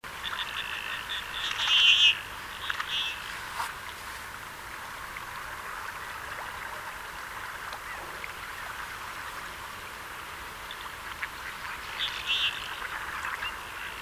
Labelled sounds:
Common Goldeneye (Bucephala clangula)
- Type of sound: song
- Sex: female, male
- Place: Warszawa (near Warsaw), Warszawa, Masovian Voivodeship, Poland
- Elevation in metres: 70
- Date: 2014-02-12 16:20
- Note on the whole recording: Flock of about 40 birds